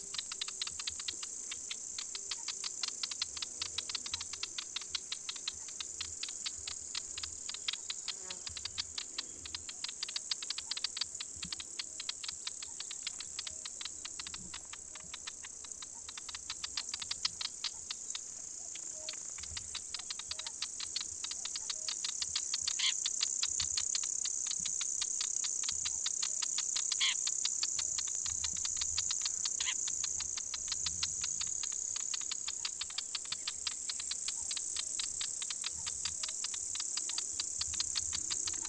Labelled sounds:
Thick-billed Warbler (Arundinax aedon)
- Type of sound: alarm call